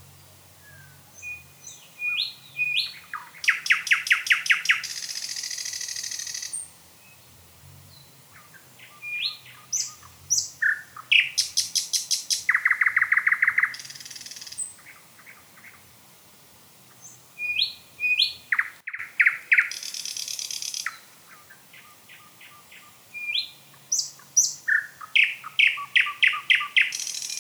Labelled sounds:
Thrush Nightingale (Luscinia luscinia)
- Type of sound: song